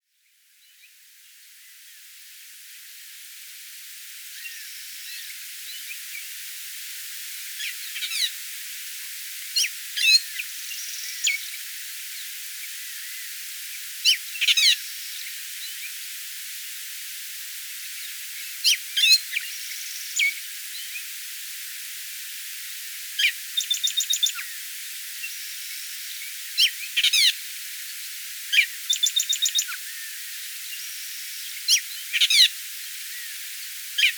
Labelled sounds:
Austral Blackbird (Curaeus curaeus)
- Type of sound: song
- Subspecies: curaeus
- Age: adult
- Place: Cerro Manquehue, Chile
- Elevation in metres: 1500
- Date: 2020-09-15 9:00